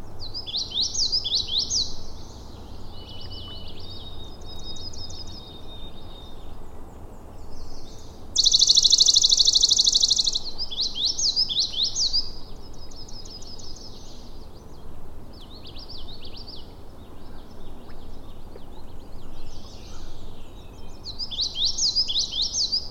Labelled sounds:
Swamp Sparrow (Melospiza georgiana)
- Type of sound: song